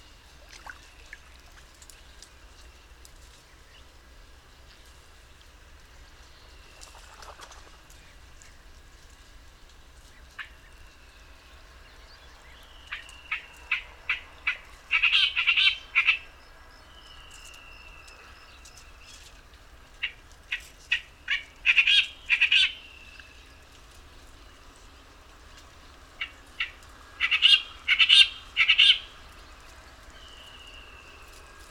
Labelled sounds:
Clamorous Reed Warbler (Acrocephalus stentoreus)
- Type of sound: song